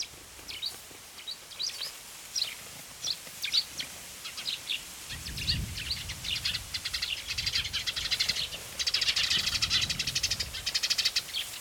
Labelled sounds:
Eurasian Tree Sparrow (Passer montanus)
- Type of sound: call